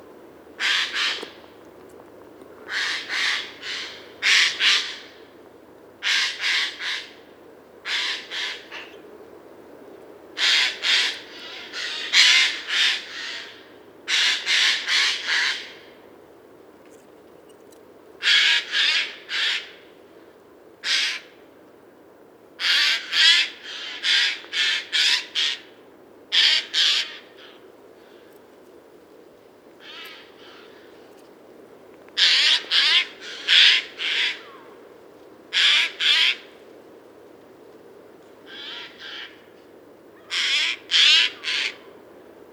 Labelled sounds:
Eurasian Jay (Garrulus glandarius)
- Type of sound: alarm call
- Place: Orbetello lagoon, Orbetello, Italy
- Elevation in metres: 0
- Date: 2011-03-31 12:15